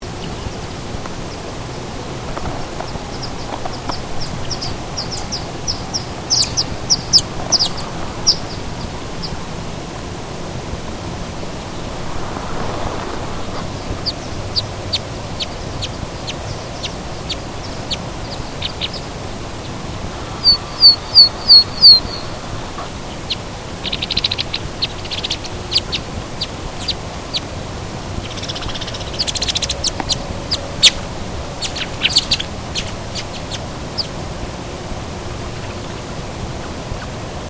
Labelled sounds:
Alpine Pipit (Anthus gutturalis)
- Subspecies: wollastoni
- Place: Grasberg, Freeport, Snow Mts, Papua, Indonesia
- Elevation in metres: 4000
- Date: 2000-07-31 10:25